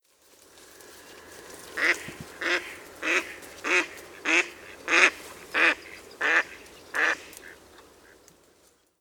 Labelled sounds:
Mallard (Anas platyrhynchos)
- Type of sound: flight call
- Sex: female
- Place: Palude del Busatello, Verona, Veneto, Italy
- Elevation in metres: 10
- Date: 2012-03-31 09:00